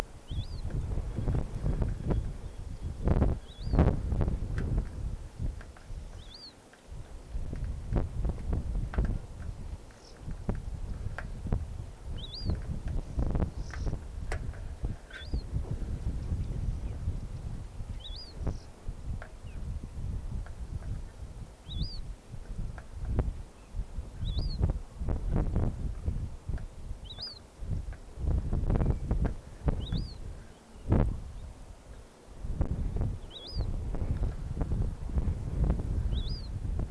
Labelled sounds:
Yellow-throated Longclaw (Macronyx croceus)
- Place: Sakumono, Tema Metropolitan, Greater Accra Region, Ghana
- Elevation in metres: 0
- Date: 2001-01-31 12:00
- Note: Filtered to reduce wind noise. Sakumo Ramsar site, but no exact location recorded